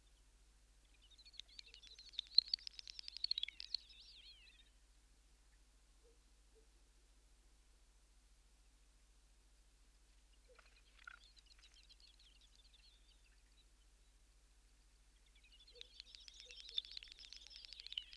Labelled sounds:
Great Snipe (Gallinago media)